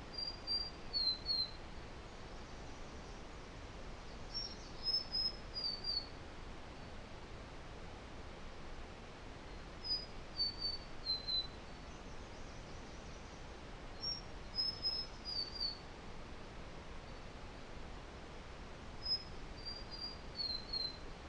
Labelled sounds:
Large-billed Leaf Warbler (Phylloscopus magnirostris)
- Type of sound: song